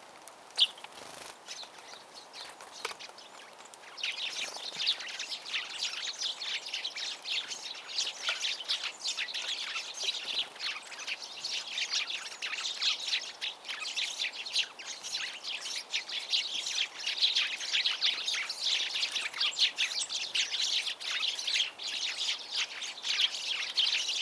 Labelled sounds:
Eurasian Tree Sparrow (Passer montanus)
- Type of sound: call